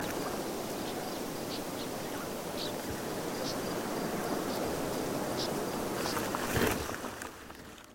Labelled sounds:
Sahel Paradise Whydah (Vidua orientalis)
- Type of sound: flight call
- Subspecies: orientalis
- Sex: male
- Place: Parc du W, Tillabéri Region, Niger
- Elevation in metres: 200
- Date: 2018-12-11 11:30
- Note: Calls from a displaying male, quite high in the sky